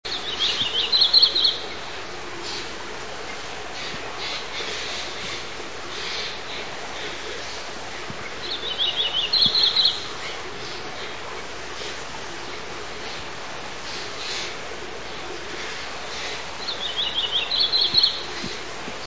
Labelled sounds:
Painted Whitestart (Myioborus pictus)
- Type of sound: song
- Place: Pinery Canyon Road, Chiricahuas, Arizona, United States
- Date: 1992-06-23